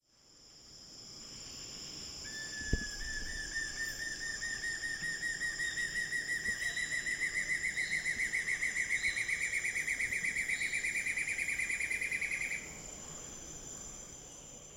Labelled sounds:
Black-and-yellow Broadbill (Eurylaimus ochromalus)
- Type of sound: call, song
- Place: Rainforest Discovery Centre, Sepilok, Malaysia
- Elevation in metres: 30
- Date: 2018-02-15 18:00
- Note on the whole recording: Calling at dusk from alongside canopy tower and walkway. Not seen. Two cuts, probably of same bird